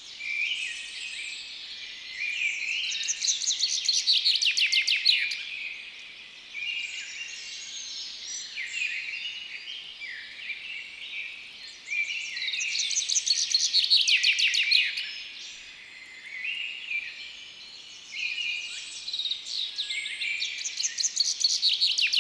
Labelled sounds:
Common Chaffinch (Fringilla coelebs)
- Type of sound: song